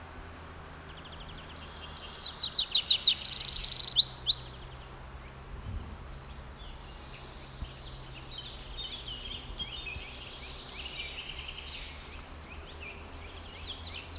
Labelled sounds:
Tree Pipit (Anthus trivialis)
- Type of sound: song